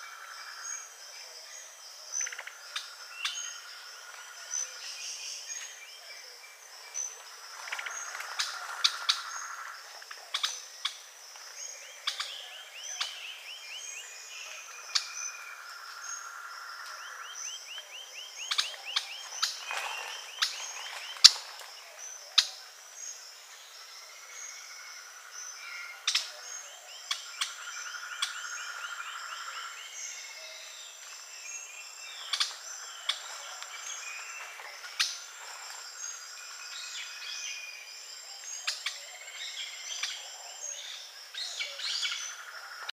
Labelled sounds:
White-chinned Woodcreeper (Dendrocincla merula)
- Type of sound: call